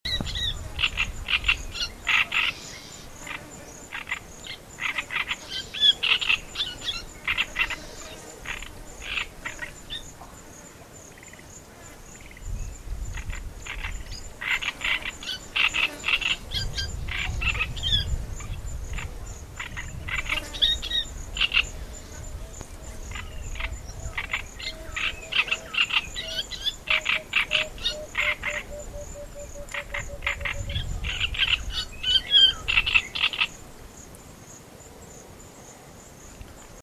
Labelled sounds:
Great Reed Warbler (Acrocephalus arundinaceus)
- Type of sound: Call
- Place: Brindavan River Camp, Zambezi River, Zambia
- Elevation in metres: 370
- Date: 2010-01-07